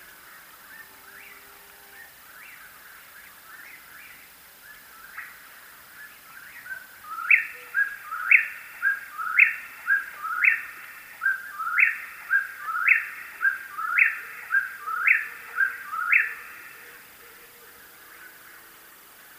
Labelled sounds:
Eastern Whip-poor-will (Antrostomus vociferus)